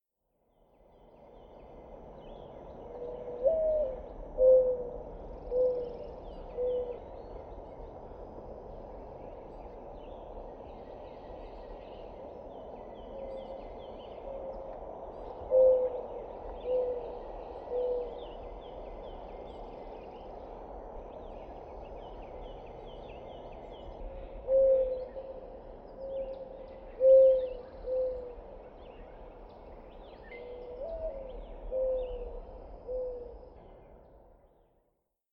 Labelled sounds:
Mourning Dove (Zenaida macroura)
- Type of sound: song
- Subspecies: carolinensis
- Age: adult
- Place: Skidaway Island, Chatham County, GA USA, United States
- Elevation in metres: 0
- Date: 2020-05-25 07:00
- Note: Surprisingly difficult to record this common species out here. Not a stellar editing job. The low frequency and amplitude of this species create a challenge